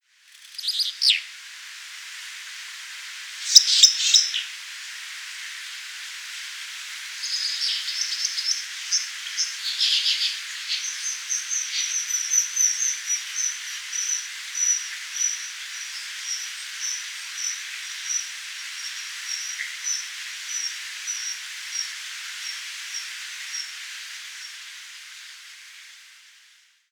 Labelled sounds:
White-throated Dipper (Cinclus cinclus)
- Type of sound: begging call, song
- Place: Hammervatnet, Levanger, Nord-Trøndelag, Norway
- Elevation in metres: 30
- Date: 2015-05-15 21:00